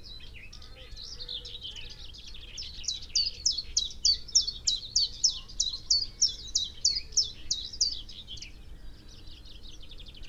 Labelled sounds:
Common Whitethroat (Curruca communis)
- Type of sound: song